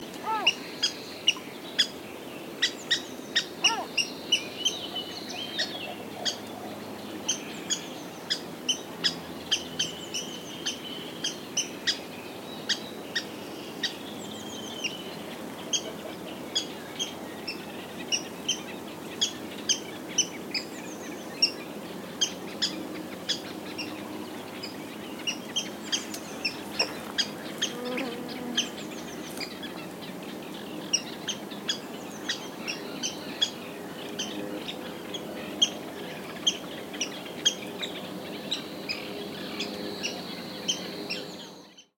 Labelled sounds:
Water Rail (Rallus aquaticus)
- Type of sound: call
- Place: Gampelen, Erlach, Bern, Switzerland
- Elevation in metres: 440
- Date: 2018-04-23 10:00